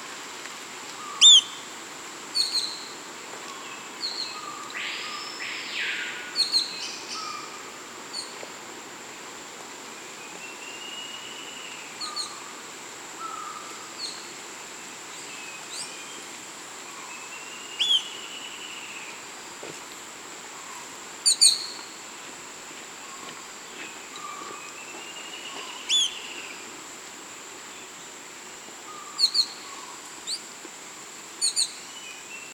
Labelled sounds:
Red-billed Pied Tanager (Lamprospiza melanoleuca)
- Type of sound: call